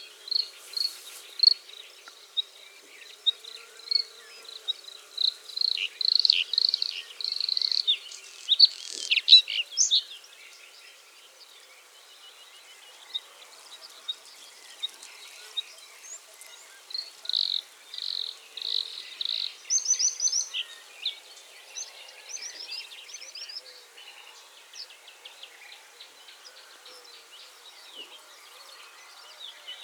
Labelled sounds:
Bluethroat (Luscinia svecica)
- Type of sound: song